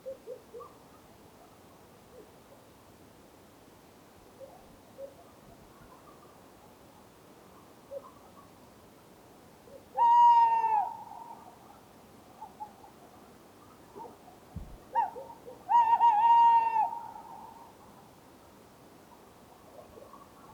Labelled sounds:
Tawny Owl (Strix aluco)
- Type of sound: song